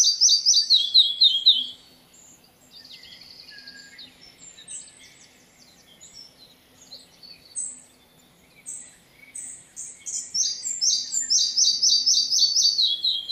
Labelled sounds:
Red-breasted Flycatcher (Ficedula parva)
- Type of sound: song